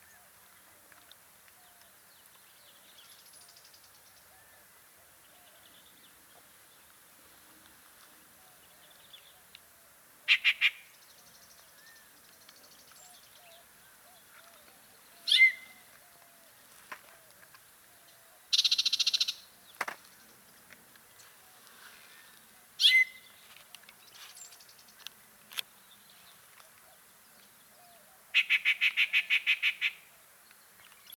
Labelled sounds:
Yellow-breasted Chat (Icteria virens)
- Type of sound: song